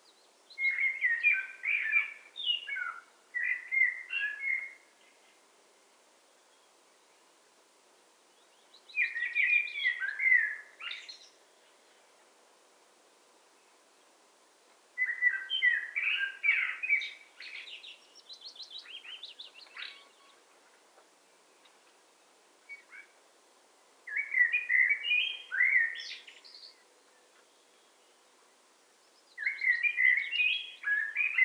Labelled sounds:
Common Blackbird (Turdus merula)
- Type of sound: song